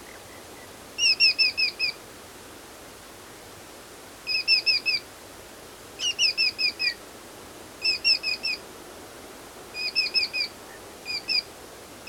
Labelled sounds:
Paramillo Tapaculo (Scytalopus canus)
- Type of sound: call